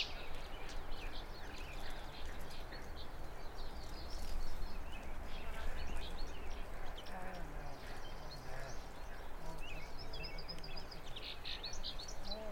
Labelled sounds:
Common Yellowthroat (Geothlypis trichas)
- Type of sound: song